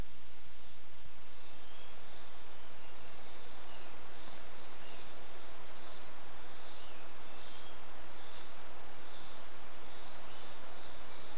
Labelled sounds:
Chestnut-capped Brushfinch (Arremon brunneinucha)
- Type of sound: song
- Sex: male
- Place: Parque Regional Barbas-Bremen, Filandia, Quindio. Sector Barbas, Colombia
- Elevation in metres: 1800
- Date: 2007-11-18 06:00
- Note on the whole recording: Ref: OHM007A 0249. Low Montane Forest. 30m distace to Mic. Natural Vocalization